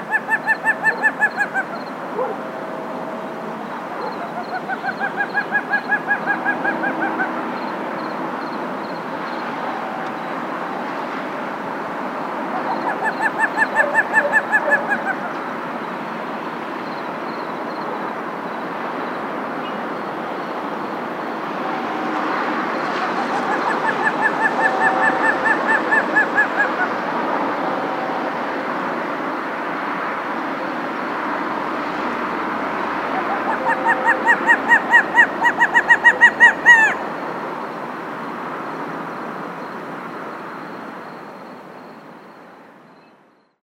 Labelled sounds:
Koepcke's Screech Owl (Megascops koepckeae)
- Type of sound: song